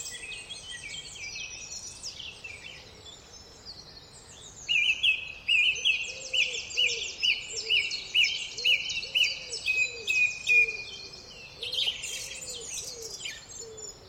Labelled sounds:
Song Thrush (Turdus philomelos)
- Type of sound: song